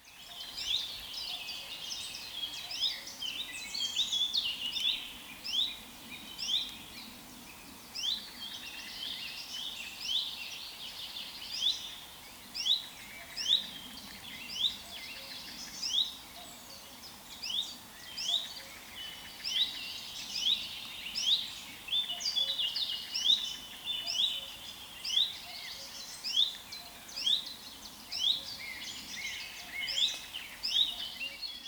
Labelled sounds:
Common Chiffchaff (Phylloscopus collybita)
- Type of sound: alarm call, song
- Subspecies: collybita
- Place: Marais de la Versoix, Divonne, Ain, France
- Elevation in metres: 460
- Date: 2014-04-30 12:30